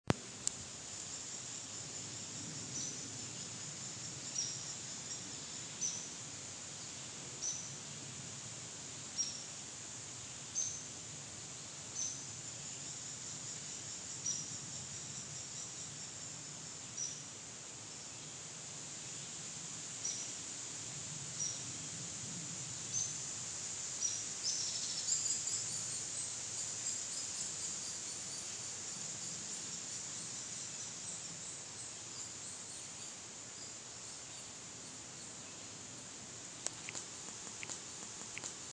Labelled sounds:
Hairy Woodpecker (Leuconotopicus villosus)
- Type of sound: call, song
- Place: Millbury, Worcester, Massachusetts, United States
- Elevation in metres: 180
- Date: 2013-06-08 13:00
- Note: Natural vocalizations, no playback used. Adult with recently fledged young making what sounded like begging calls